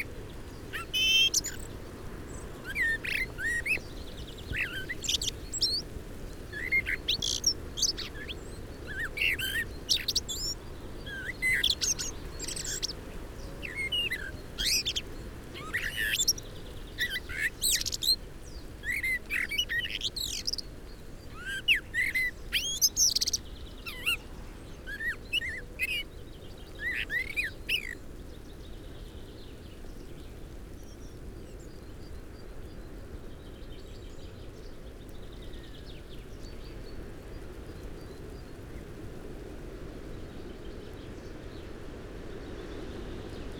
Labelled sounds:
Common Blackbird (Turdus merula)
- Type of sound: song